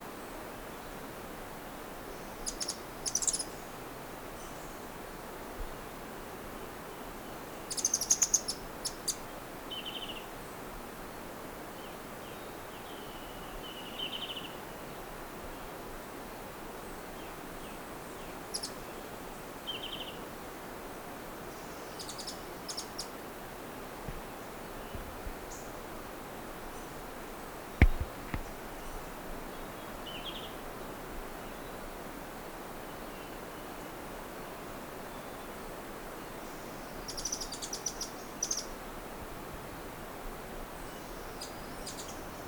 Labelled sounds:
Variegated Bristle Tyrant (Pogonotriccus poecilotis)
- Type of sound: call
- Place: Parque Regional Barbas-Bremen, Filandia, Quindio. Sector Barbas, Colombia
- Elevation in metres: 1800
- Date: 2007-11-18 06:50
- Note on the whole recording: Ref OHM008A. 2726. Regrabado de XC130463. Dos individuos enm ramas externas en el dosel. Vocalización Natural. Bosque montano bajo